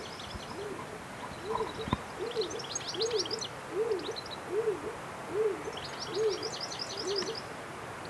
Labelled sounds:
Stock Dove (Columba oenas)
- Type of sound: song
- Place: Inch, County Cork, Ireland
- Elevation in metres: 10
- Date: 2018-04-19 13:00
- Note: Calls of a presumed male from within a group of pines